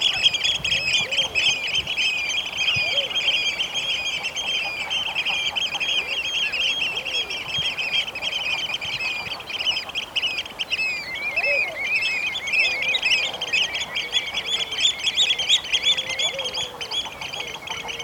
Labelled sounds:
Eurasian Oystercatcher (Haematopus ostralegus)
- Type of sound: display song